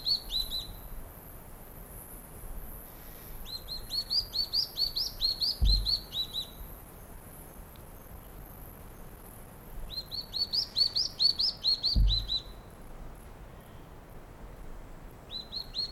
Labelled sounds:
Spot-backed Antbird (Hylophylax naevius)